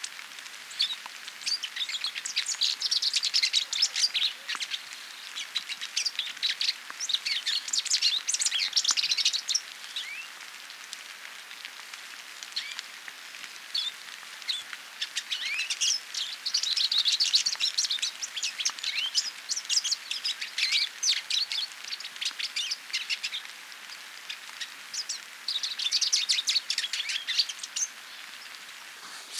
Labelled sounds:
Black-chinned Siskin (Spinus barbatus)